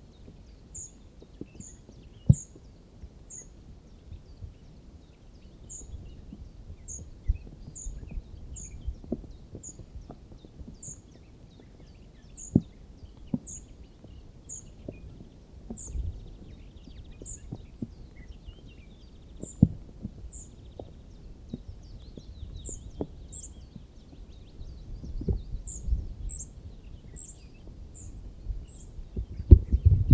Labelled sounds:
Spotted Flycatcher (Muscicapa striata)
- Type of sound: song